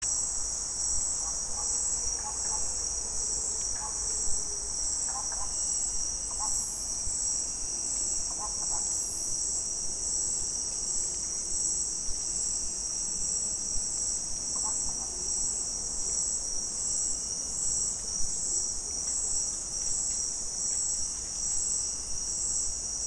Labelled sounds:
Boat-billed Heron (Cochlearius cochlearius)
- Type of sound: call
- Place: Provincia de Guanacaste, Costa Rica
- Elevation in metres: 10
- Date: 2017-01-18 23:30